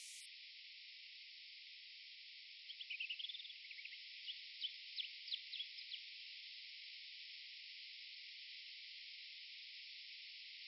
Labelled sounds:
Cape Bunting (Emberiza capensis)
- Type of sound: song
- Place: Gamoep, Namakwa, Northern Cape, South Africa
- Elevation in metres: 950
- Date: 2011-10-06 07:00